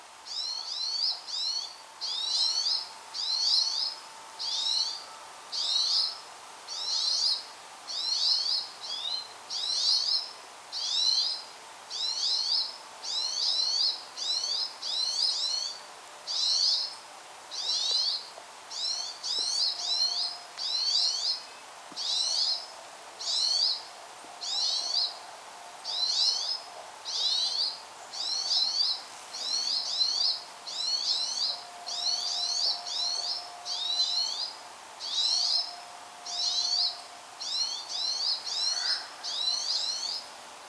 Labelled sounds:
Pine Siskin (Spinus pinus)
- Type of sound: alarm call
- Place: Fort Worden Historical State Park (near Port Townsend), Jefferson County, Washington, United States
- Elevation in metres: 70
- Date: 2021-05-21 10:00
- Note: scolding a Barred Owl